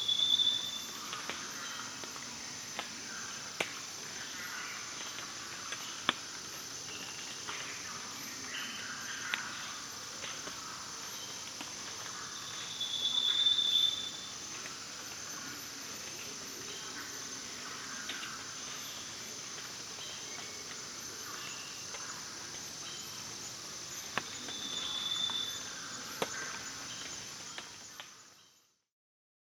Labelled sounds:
Frilled Monarch (Arses telescopthalmus)
- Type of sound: song
- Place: near Malagufuk, Klasow Valley, Sorong, Papua Barat, Indonesia
- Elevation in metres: 100
- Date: 2019-08-18 07:30